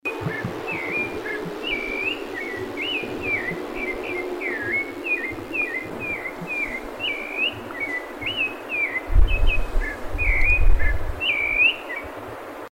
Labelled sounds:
Rufous-bellied Thrush (Turdus rufiventris)
- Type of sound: song
- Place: Interlagos, São Paulo, Brazil
- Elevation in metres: 800
- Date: 2010-10-19 04:30